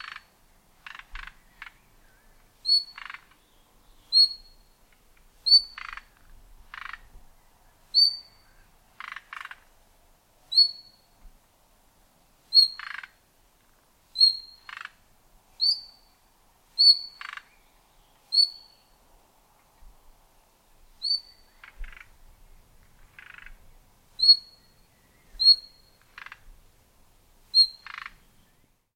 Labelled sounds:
Thrush Nightingale (Luscinia luscinia)
- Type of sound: alarm call